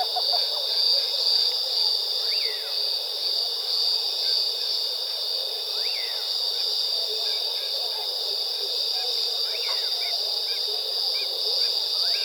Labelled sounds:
Pacific Screech Owl (Megascops cooperi)
- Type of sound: song